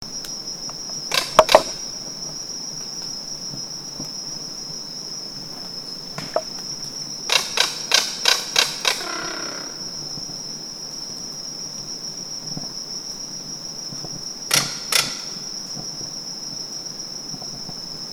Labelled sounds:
Crested Caracara (Caracara plancus)
- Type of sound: song
- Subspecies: plancus
- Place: Santa Cruz Cabrália, Bahia, Brazil
- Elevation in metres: 130
- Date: 2014-06-01 06:30
- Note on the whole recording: FCF01011 - Fonoteca Casa da Floresta